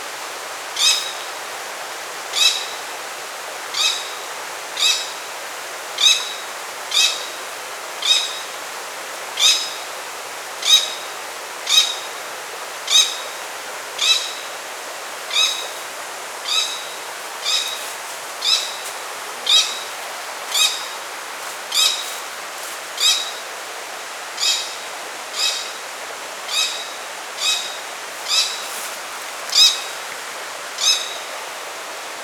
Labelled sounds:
Red-vented Barbet (Psilopogon lagrandieri)
- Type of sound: call
- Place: Ta Nung (near Thành phố Đà Lạt), Thành phố Đà Lạt, Lâm Đồng, Vietnam
- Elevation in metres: 1200
- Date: 2018-03-27 09:30
- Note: One up in tall, isolated tree in broadleaf forest area above stream. Alarm call for Squirrel ?